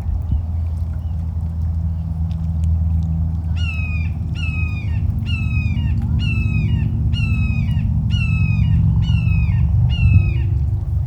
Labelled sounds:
Red-shouldered Hawk (Buteo lineatus)
- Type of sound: flight call